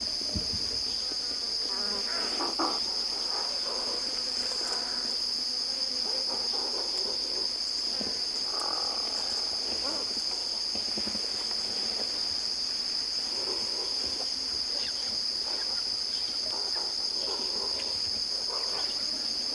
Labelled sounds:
Rufous-bellied Heron (Ardeola rufiventris)
- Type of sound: call
- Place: Kalabo, Western Province, Zambia
- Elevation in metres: 1000
- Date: 2022-05-21 17:30
- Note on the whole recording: Several birds calling from the canopy of a tall tree in the middle of the floodplain